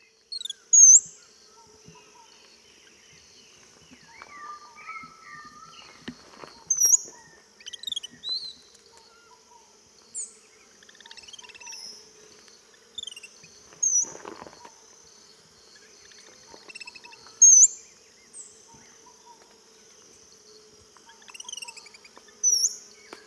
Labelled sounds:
Crested Becard (Pachyramphus validus)
- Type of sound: song
- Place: Bodoquena, Mato Grosso do Sul, Brazil
- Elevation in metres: 240
- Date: 2023-11-20 08:00